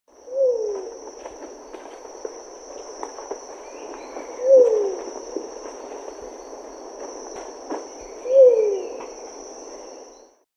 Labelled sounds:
Russet-crowned Quail-Dove (Zentrygon goldmani)
- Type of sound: song
- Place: Darien Cana, Panama
- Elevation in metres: 600
- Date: 1995-04-15 07:00
- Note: ID certainty 100%. (Archiv. tape 28 side B track 21 seq. B)